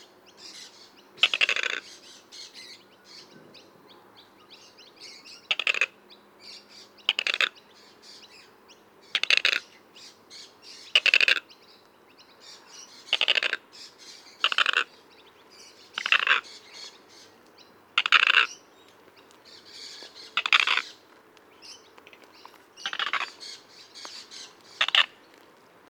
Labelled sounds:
Tasmanian Nativehen (Tribonyx mortierii)
- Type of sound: Call